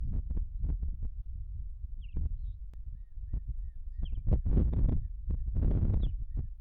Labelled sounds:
Eastern Chanting Goshawk (Melierax poliopterus)
- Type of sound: call
- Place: Buffalo Springs National Reserve, Kenya
- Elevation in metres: 900
- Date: 2023-04-05 15:00